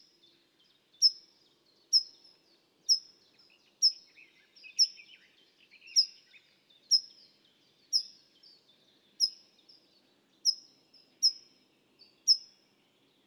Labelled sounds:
Tree Pipit (Anthus trivialis)
- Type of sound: alarm call
- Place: Penderi, Valles pagasts, Latvia
- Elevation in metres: 40
- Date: 2005-07-13 05:10